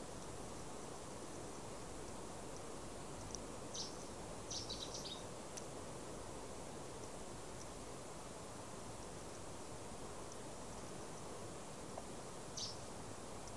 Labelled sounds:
Cetti's Warbler (Cettia cetti)
- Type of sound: song